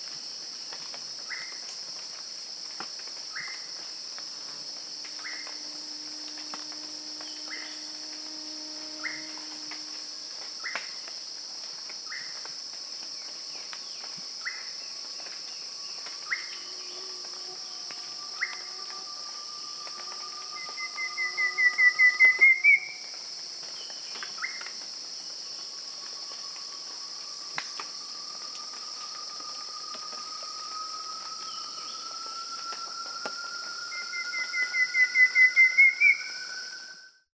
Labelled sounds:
Speckle-breasted Antpitta (Cryptopezus nattereri)
- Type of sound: song